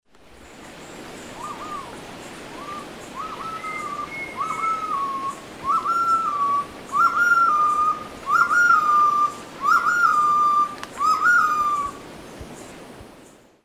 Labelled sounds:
Golden-headed Quetzal (Pharomachrus auriceps)
- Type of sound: song
- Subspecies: auriceps
- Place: Napo: 'Cabañas San Isidro', 1-2 km SW Cosanga, Ecuador
- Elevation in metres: 1950